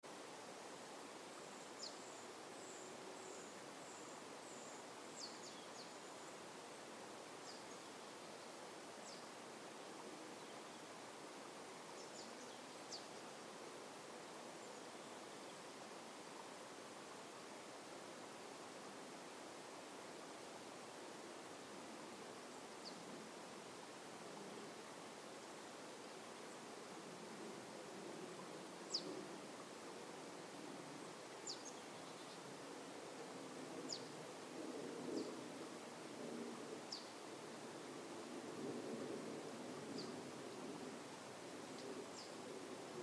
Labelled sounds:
Marsh Tit (Poecile palustris)
- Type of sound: call
- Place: Bobingen / Schwettinger -in Bayern, Germany
- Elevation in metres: 516
- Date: 2018-11-10